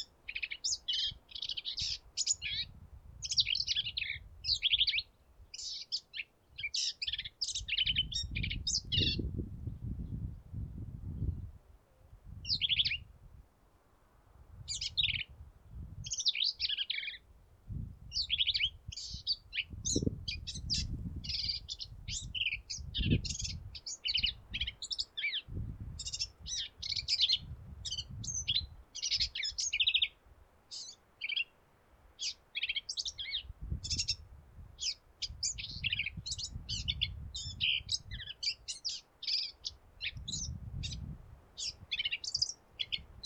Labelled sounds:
Black-capped Vireo (Vireo atricapilla)
- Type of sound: song